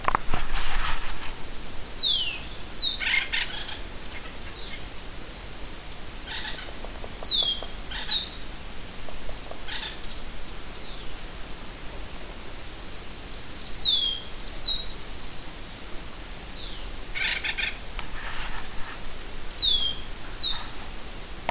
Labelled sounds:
Acorn Woodpecker (Melanerpes formicivorus)
- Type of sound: call
- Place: Savegre Valley, Costa Rica
- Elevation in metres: 2200
- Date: 2018-03-04 07:00